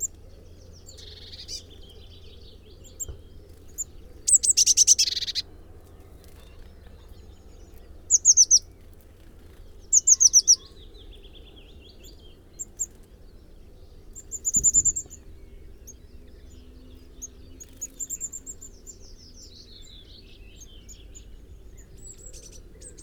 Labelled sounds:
Eurasian Blue Tit (Cyanistes caeruleus)